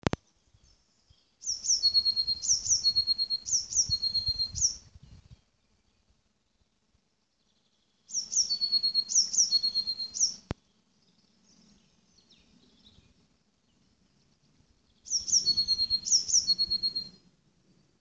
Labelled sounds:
Eurasian Blue Tit (Cyanistes caeruleus)
- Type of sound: song
- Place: Muntanyes de Prades, Tarragona, Catalunya, Spain
- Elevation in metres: 950
- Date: 2015-04-18 16:00